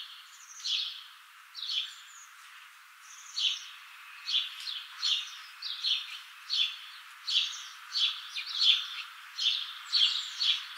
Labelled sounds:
House Sparrow (Passer domesticus)
- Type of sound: call